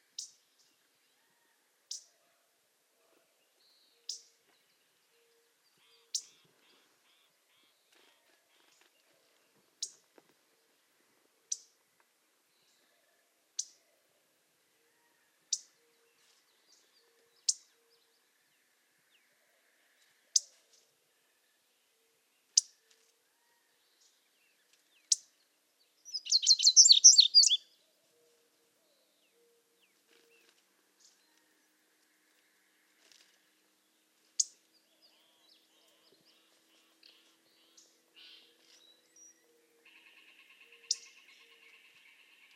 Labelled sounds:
Indigo Bunting (Passerina cyanea)